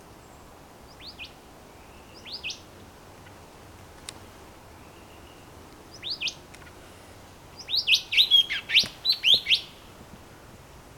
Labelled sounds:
Australian Golden Whistler (Pachycephala pectoralis)
- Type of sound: song
- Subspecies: youngi
- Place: Cranbourne South, Victoria, Australia
- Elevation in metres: 80
- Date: 2015-07-11 15:30
- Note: Singing loudly in midstorey of eucalypts